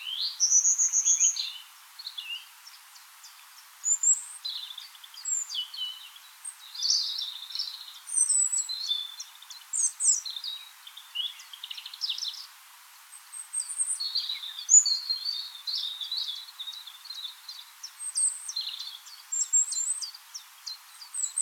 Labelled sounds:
European Robin (Erithacus rubecula)
- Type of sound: song